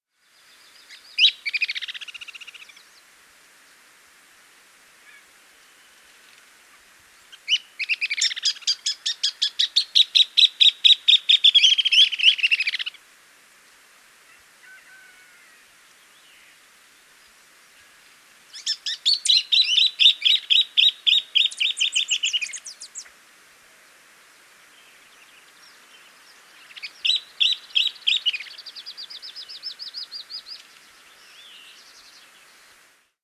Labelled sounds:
Creamy-crested Spinetail (Cranioleuca albicapilla)
- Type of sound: song
- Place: Apaya-Andamarca road, Junín, Peru
- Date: 2008-08-06 06:15
- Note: ID certainty 100%. (Archiv. tape 537 side A track 185 seq. A)